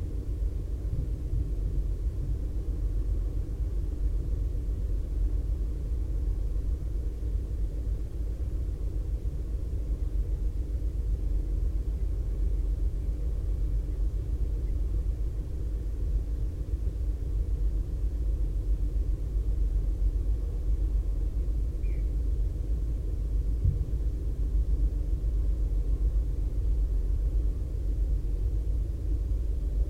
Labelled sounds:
Eurasian Dotterel (Charadrius morinellus)
- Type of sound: nocturnal flight call